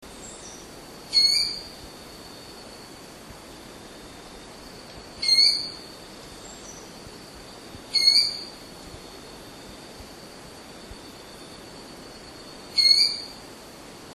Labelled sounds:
Santa Marta Antpitta (Grallaria bangsi)
- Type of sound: alarm call
- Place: RNA El Dorado, Sierra de Santa Marta, Magdalena, Colombia
- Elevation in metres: 1900
- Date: 2006-09-04 14:49